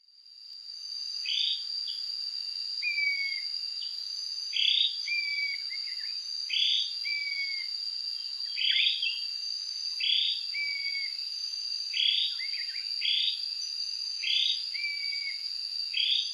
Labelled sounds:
Buff-breasted Babbler (Pellorneum tickelli)
- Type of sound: call, duet
- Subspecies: fulvum
- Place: Nakai (Nam Theun 2 surge shaft road), Khammouane, Laos
- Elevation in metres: 550
- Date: 2021-07-13 07:30
- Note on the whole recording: Some sort of duet? At least two birds calling from tangles on edge of forest track